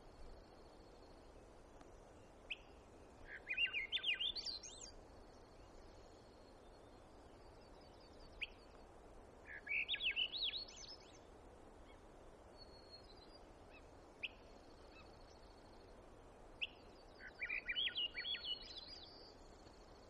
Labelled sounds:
Swainson's Thrush (Catharus ustulatus)
- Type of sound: song